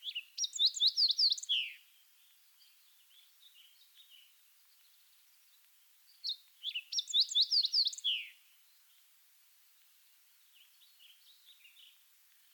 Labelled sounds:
Thick-billed Fox Sparrow (Passerella megarhyncha)
- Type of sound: song